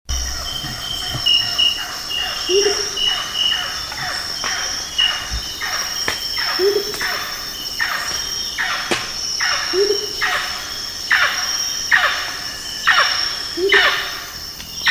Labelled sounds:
Amazonian Motmot (Momotus momota)
- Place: PNN Chiribiquete, cunaré- Amú, Colombia
- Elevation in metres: 350
- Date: 2001-01-02